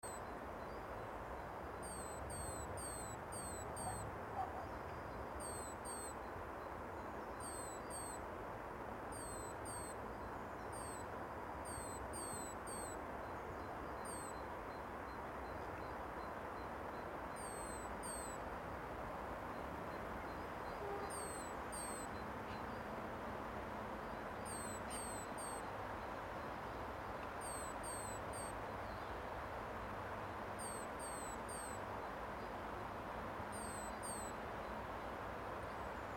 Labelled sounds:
Great Tit (Parus major)
- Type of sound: call, song, subsong
- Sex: male
- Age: adult
- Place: Warszawa, Warszawa, Mazowieckie, Poland
- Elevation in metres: 80
- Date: 2021-02-21 12:00
- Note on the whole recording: High pitch call (alarm?) followed by atypical song (perhaps mimicking some elements of a starling song). No modification to the recording. Riverbanks of the Vistula. Bird perching on a branch, 4-5 meters distance from the recorder. Adult plumage, male